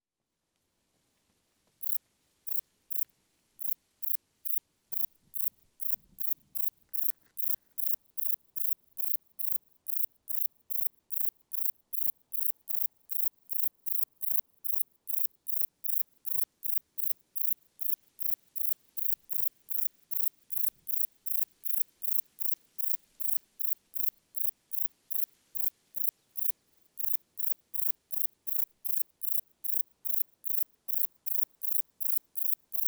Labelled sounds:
Grey Bush-Cricket (Platycleis albopunctata)
- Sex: male
- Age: adult
- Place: Kreisfreie Stadt Jena (near Jena), Thuringia, Germany
- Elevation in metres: 340
- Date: 2023-10-01 11:30
- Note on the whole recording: Two other males singing in the area. Low bove the ground on the grass singing locally over the whole recording and after it as well